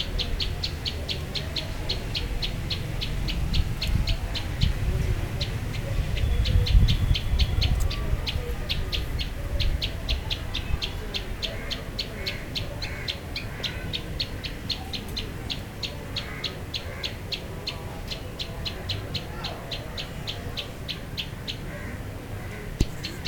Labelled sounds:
Common Tailorbird (Orthotomus sutorius)